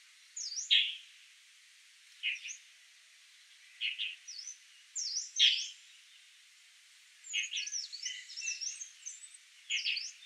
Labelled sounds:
Yellow-browed Warbler (Phylloscopus inornatus)